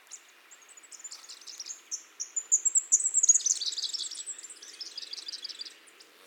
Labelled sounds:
Superb Fairywren (Malurus cyaneus)
- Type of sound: song
- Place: Capertee Valley, NSW, Australia
- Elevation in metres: 400
- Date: 2013-08-31 11:00